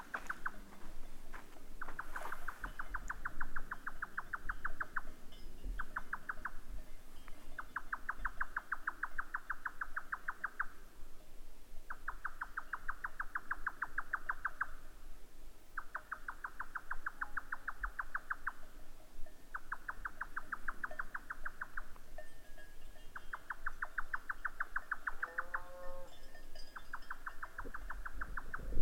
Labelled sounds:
Grey Nightjar (Caprimulgus jotaka)
- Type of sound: song